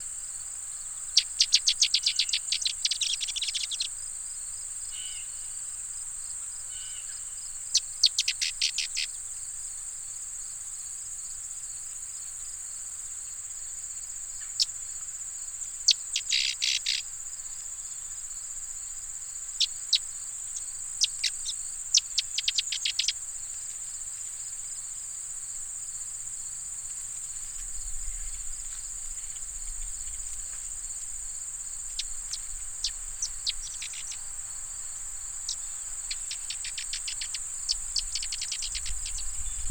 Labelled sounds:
Sedge Wren (Cistothorus stellaris)
- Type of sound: subsong
- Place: Upper Moreland Township (near Bryn Athyn), Montgomery County, Pennsylvania, United States
- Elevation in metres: 80
- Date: 2016-09-18 11:32